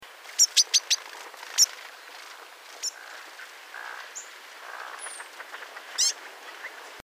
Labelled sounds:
Olivaceous Siskin (Spinus olivaceus)
- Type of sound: call
- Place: Abra Maruncunca, Puno, Peru
- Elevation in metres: 2050
- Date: 2009-11-09 15:00